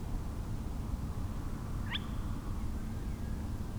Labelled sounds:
Spotted Crake (Porzana porzana)
- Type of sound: nocturnal flight call
- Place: Fléron, Liège, Wallonie, Belgium
- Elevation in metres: 200
- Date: 2023-06-08 03:21